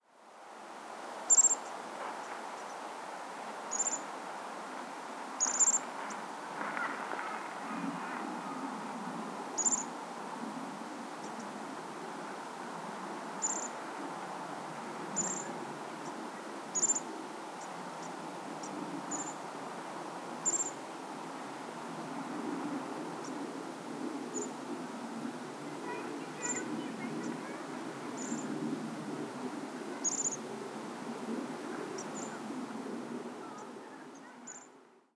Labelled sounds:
American Bushtit (Psaltriparus minimus)
- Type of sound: song
- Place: Joshua Tree National Park, (Hidden Valley), California, United States
- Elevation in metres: 1300
- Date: 2017-02-16 9:13